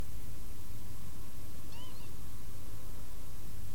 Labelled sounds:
Northern Lapwing (Vanellus vanellus)
- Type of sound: flight call, nocturnal flight call
- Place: Great Britain (near Hunmanby), North Yorkshire, England, United Kingdom
- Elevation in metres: 60
- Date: 2021-09-18 00:35